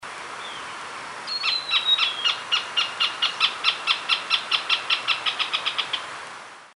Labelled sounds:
Planalto Foliage-gleaner (Syndactyla dimidiata)
- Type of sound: song, half song
- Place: Casca d'Anta, Parque Nacional da Serra da Canastra, Minas Gerais, Brazil
- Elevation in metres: 900
- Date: 1998-10-21 12:00